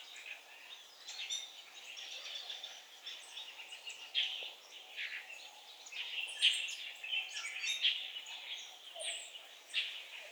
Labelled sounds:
Yellow-bellied Tit (Pardaliparus venustulus)
- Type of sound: call